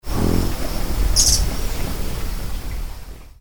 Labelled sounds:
Violet-capped Woodnymph (Thalurania glaucopis)
- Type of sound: song
- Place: PN Itatiaia, Rio de Janeiro, Brazil
- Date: 2004-02-25